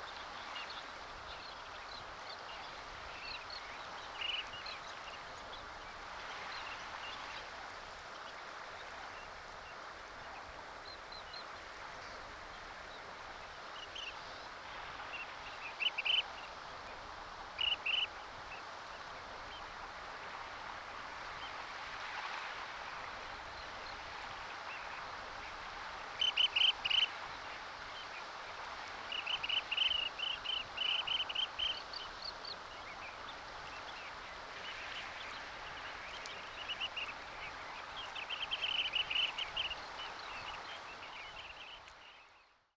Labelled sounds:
Lesser Sand Plover (Charadrius mongolus)
- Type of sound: call